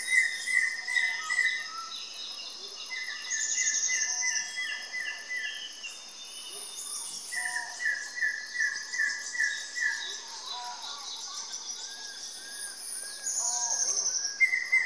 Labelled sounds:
Goeldi's Antbird (Percnostola goeldii)
- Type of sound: song